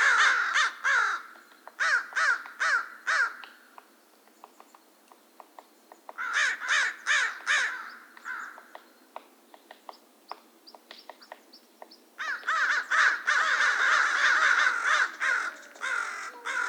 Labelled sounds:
American Crow (Corvus brachyrhynchos)
- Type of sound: call